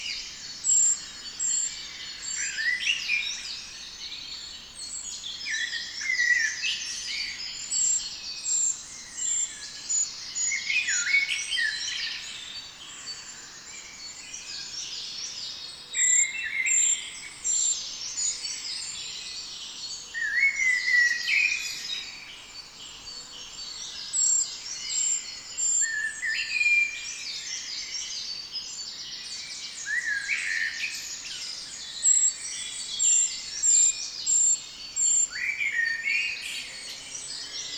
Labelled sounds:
Eurasian Treecreeper (Certhia familiaris)
- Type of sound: call
- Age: adult
- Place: Smallcombe Wood, Bath, Bath and North East Somerset, England, United Kingdom
- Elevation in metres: 140
- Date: 2020-04-03 06:21
- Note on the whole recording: High-pitched trilling calls which repeat as though they are given as a song. Note how each bout of calling begins with long calls which are sometimes followed by shorter calls. Recorded in an ancient wood (although with few ancient trees) with a handheld Olympus LS-12 and Sennheiser ME66. Light editing below 1000 Hz to reduce the sound of a moving car and handling noise